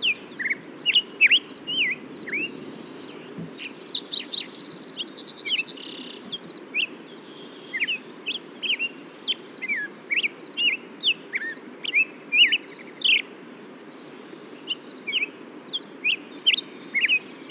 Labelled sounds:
Black-headed Grosbeak (Pheucticus melanocephalus)
- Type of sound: song